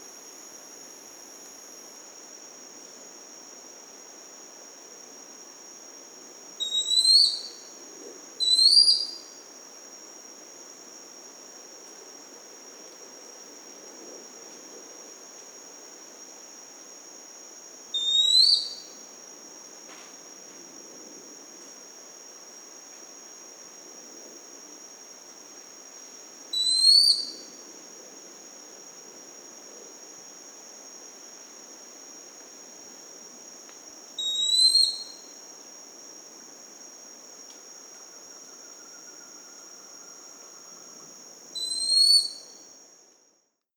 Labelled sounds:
Semiplumbeous Hawk (Leucopternis semiplumbeus)
- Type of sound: call